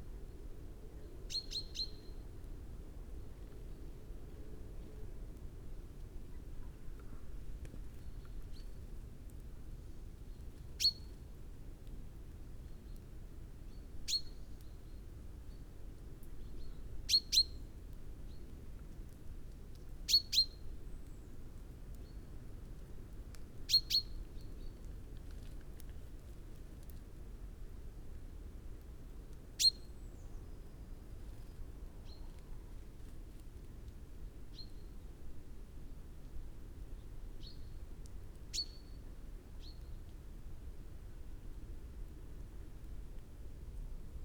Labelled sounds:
Common Chaffinch (Fringilla coelebs)
- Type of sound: call